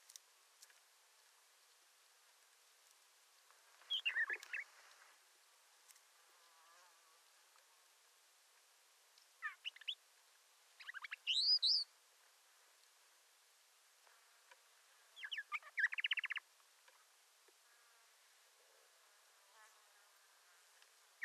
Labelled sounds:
Curve-billed Thrasher (Toxostoma curvirostre)